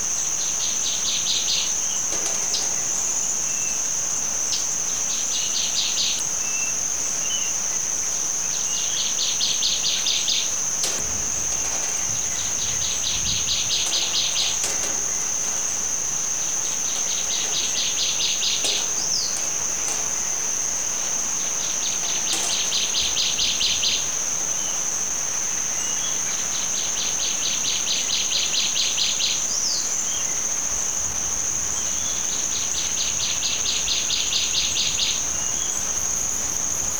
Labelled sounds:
Evergreen Forest Warbler (Bradypterus lopezi)
- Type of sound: song
- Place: Lulalo-camp_Nyumbanitu, Tanzania
- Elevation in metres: 1400
- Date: 2003-12-25
- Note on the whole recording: Some 'clang-cling' noise from lids